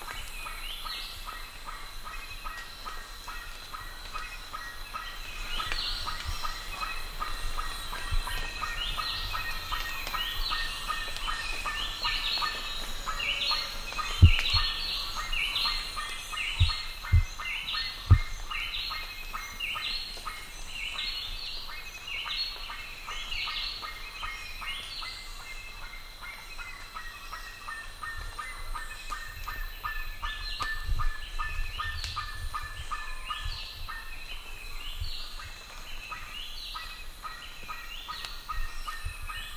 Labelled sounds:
Cauca Guan (Penelope perspicax)